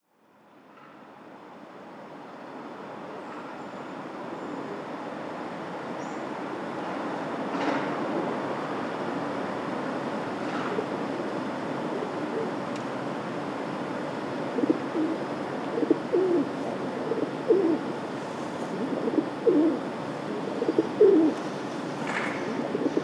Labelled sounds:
Rock Dove (Columba livia)
- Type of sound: song
- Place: Santiago, Santiago, Región Metropolitana, Chile
- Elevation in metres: 550
- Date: 2021-07-18 08:00